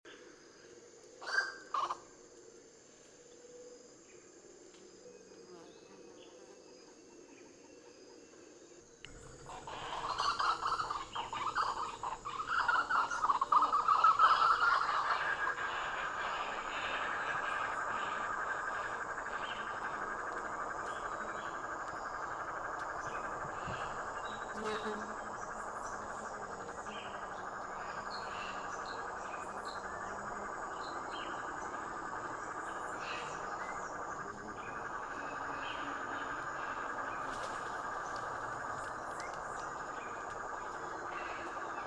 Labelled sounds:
Greater Ani (Crotophaga major)
- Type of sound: call
- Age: adult
- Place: RN Chuchini, Beni Department, Bolivia
- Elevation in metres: 150
- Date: 2021-11-10 06:19
- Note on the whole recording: two calls, not seen; interval shortened at 0:09, for outburst from two pairs that had just flown by and landed out of sight, and seemed to have a reunion 'boiler room' session after some calling; interval shortened at 1:33, calls from another pair that flew in